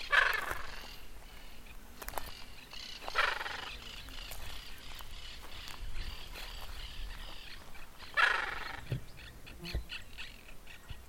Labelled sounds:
Hyacinth Macaw (Anodorhynchus hyacinthinus)
- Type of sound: call
- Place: Pouso Alegre, Mato Grosso, Brazil
- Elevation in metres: 120
- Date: 2017-07-20 11:30